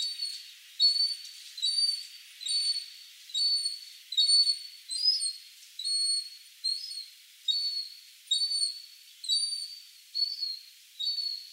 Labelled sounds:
Lesser Black-backed Gull (Larus fuscus)
- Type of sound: begging call